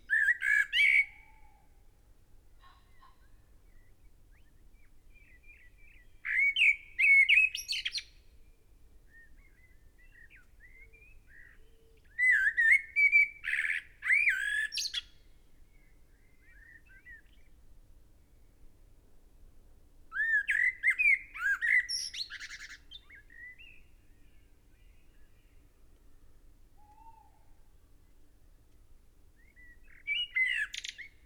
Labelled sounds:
Common Blackbird (Turdus merula)
- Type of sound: song